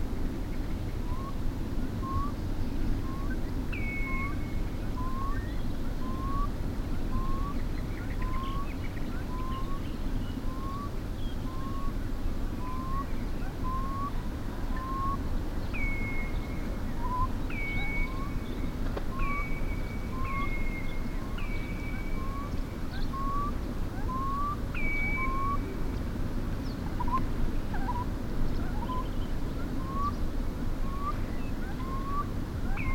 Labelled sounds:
Eurasian Curlew (Numenius arquata)